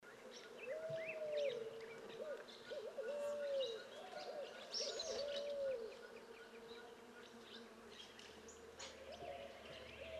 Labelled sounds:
Red-billed Pigeon (Patagioenas flavirostris)
- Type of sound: song
- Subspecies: restricta
- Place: Minas Nuevas, Álamos, Sonora, Mexico
- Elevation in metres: 500
- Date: 2018-05-15 07:09
- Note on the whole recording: a few widely spaced songs; Arroyo Aguamarina